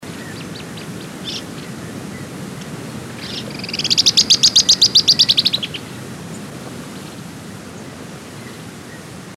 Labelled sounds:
Stout-billed Cinclodes (Cinclodes excelsior)
- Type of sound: song
- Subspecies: excelsior
- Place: Pichincha: 1.5 km NW Papallacta Pass, Ecuador
- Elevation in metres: 3900
- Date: 1999-10-11 06:10